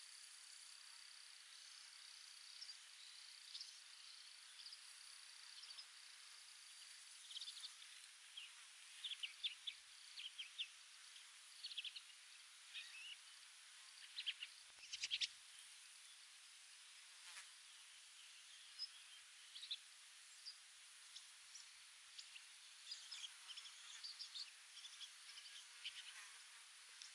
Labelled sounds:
Red-backed Shrike (Lanius collurio)
- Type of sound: song